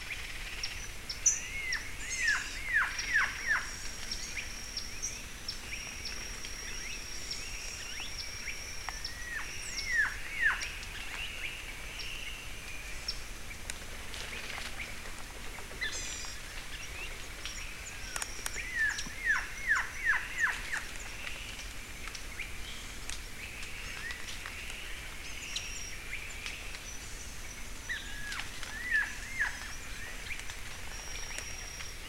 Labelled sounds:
Citreoline Trogon (Trogon citreolus)
- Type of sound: call
- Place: Playa de Oro Road, Colima 0 -, Mexico
- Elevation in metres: 160
- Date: 2002-03-28 07:00